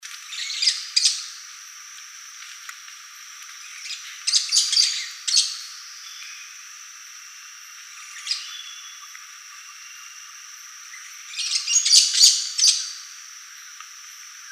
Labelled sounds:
Large Fig Parrot (Psittaculirostris desmarestii)
- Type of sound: call
- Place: Klasow Valley, Sorong, Papua Barat, Indonesia
- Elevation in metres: 100
- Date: 2016-10-03 07:00